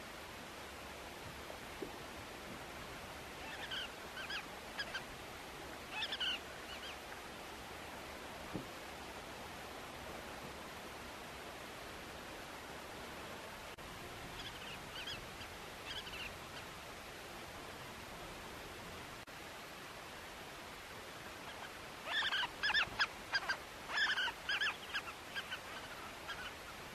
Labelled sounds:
Collared Pratincole (Glareola pratincola)